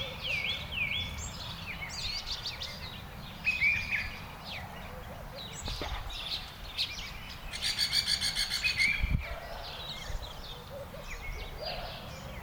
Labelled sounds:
Cardinal Woodpecker (Dendropicos fuscescens)
- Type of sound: call